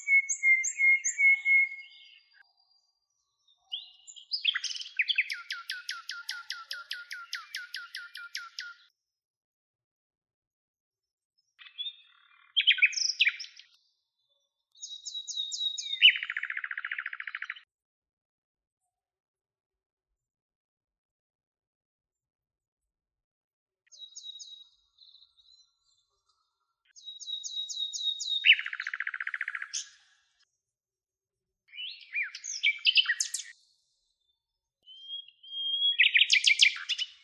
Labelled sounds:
Common Nightingale (Luscinia megarhynchos)
- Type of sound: song